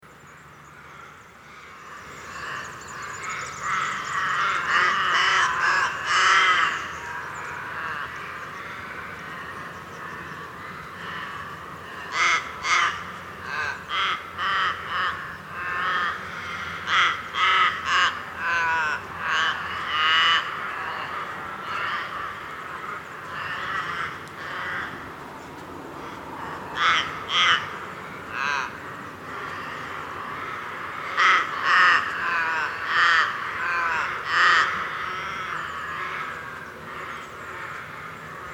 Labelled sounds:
Forest Raven (Corvus tasmanicus)
- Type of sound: call
- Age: adult
- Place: Claude Road, Kentish Council, Tasmania, Australia
- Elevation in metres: 260
- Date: 2020-05-31 10:30